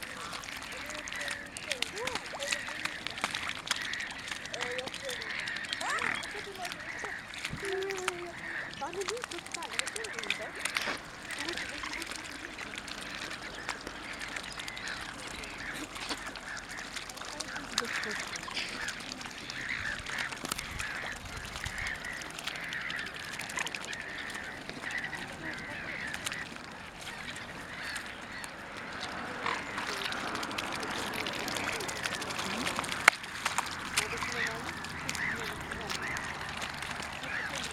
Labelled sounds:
Mute Swan (Cygnus olor)
- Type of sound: call